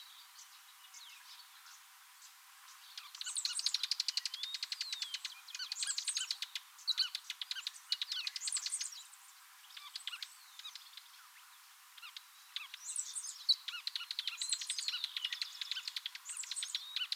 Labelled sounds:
Great Spinetail (Synallaxis hypochondriaca)
- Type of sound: song